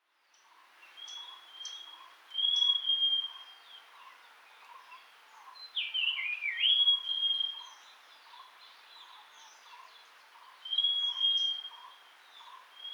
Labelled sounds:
Spot-necked Babbler (Stachyris strialata)
- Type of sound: song
- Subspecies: tonkinensis
- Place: Nahm Dong park, Ban Xiang, Luang Prabang, Laos
- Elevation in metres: 550
- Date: 2020-12-31 08:30
- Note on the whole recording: Probably same bird(s) as XC618447